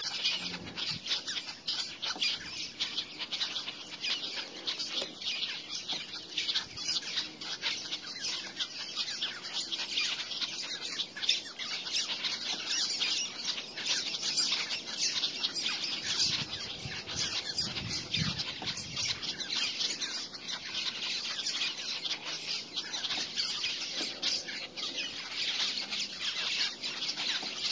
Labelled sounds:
Tricolored Blackbird (Agelaius tricolor)
- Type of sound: call, flight call
- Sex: female, male
- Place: Alpaugh, Tulare County, California, United States
- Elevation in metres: 60
- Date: 2016-06-09 09:30
- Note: A small breeding colony of 150-200 adult birds. Females seen going down through the dense tule grass vegetation with beaks full of food. Colony was no further than 40-60 meters from where I standed on the dirt road crossing the marshes of Attwell wetlands south of Alpaugh, Tulare County